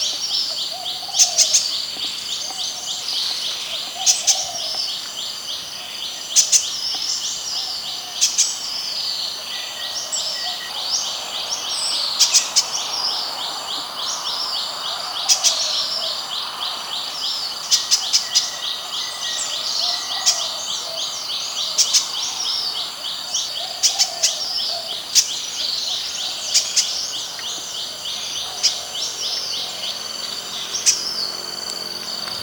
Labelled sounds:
Little Spiderhunter (Arachnothera longirostra)
- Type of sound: call
- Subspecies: pallida
- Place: Tambon Ploi Waen, Amphoe Tha Mai, Chang Wat Chanthaburi, Thailand
- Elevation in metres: 80
- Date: 2019-08-21 09:55